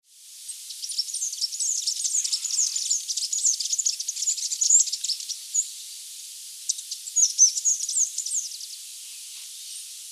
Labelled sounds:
Chestnut-vented Conebill (Conirostrum speciosum)
- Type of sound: song
- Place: Acambuco, Tartagal, Salta, Argentina
- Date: 2005-04-10